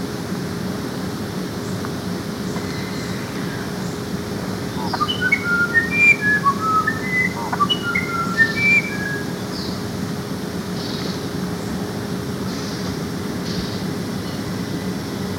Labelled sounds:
Musician Wren (Cyphorhinus arada)
- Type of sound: song